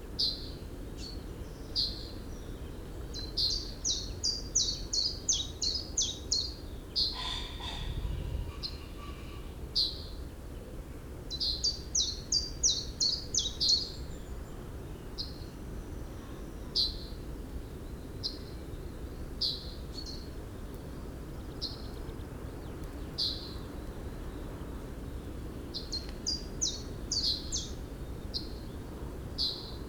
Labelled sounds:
Common Chiffchaff (Phylloscopus collybita)
- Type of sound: song